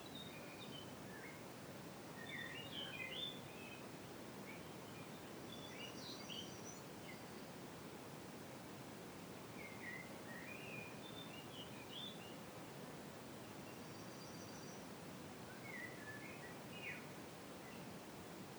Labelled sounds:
Eurasian Blackcap (Sylvia atricapilla)